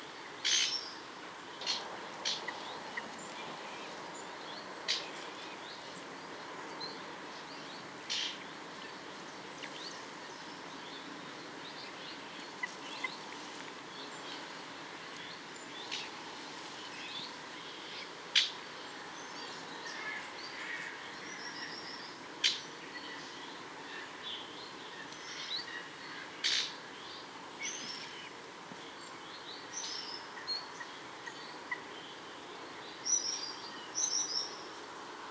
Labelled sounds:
Eurasian Reed Warbler (Acrocephalus scirpaceus)
- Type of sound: "trret" call, call, rattle
- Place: Les Bréviaires, Yvelines, Île-de-France, France
- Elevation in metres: 170
- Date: 2019-08-03 06:30